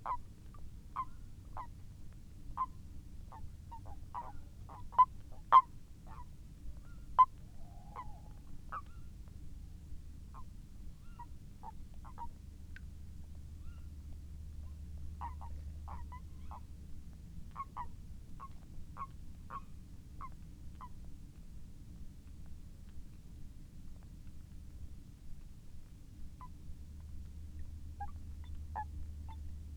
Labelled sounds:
Common Toad (Bufo bufo)
- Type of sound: advertisement call